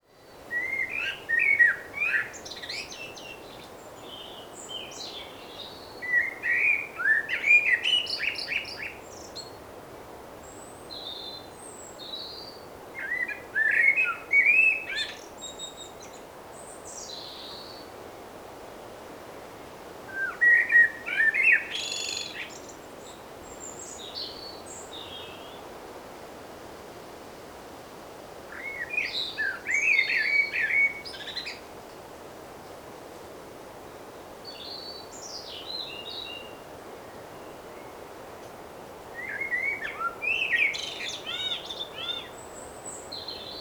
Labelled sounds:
Common Blackbird (Turdus merula)
- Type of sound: song
- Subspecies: merula
- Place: Salazac, Gard, Languedoc-Roussillon Midi-Pyrénées, France
- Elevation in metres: 260
- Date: 2016-06-09 21:10